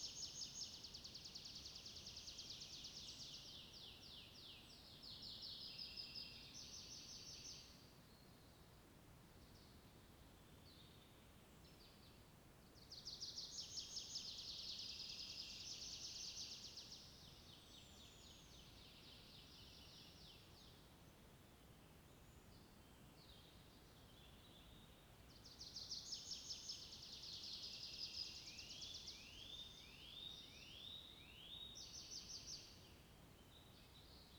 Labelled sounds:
Tree Pipit (Anthus trivialis)
- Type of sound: song